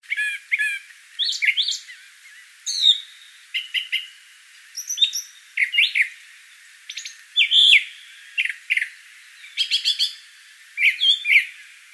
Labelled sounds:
Brown Thrasher (Toxostoma rufum)
- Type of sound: song
- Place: North Myrtle Beach, Horry, South Carolina, United States
- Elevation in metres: 0
- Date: 2013-04-13 19:00